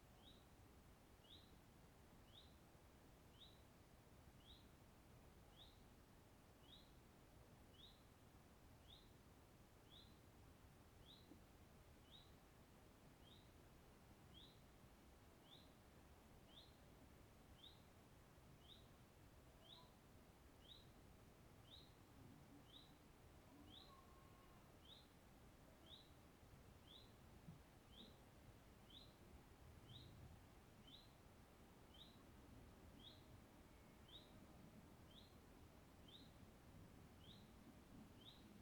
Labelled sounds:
Common Chiffchaff (Phylloscopus collybita)
- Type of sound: call